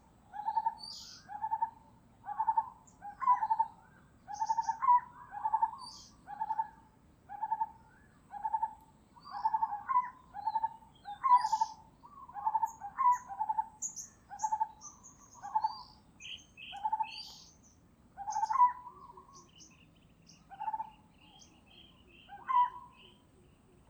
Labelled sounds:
Lineated Barbet (Psilopogon lineatus)
- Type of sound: call, song
- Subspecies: hodgsoni
- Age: adult
- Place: Ko Kret (near Tambon Ko Kret), Amphoe Pak Kret, Chang Wat Nonthaburi, Thailand
- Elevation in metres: 0
- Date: 2023-12-08 09:04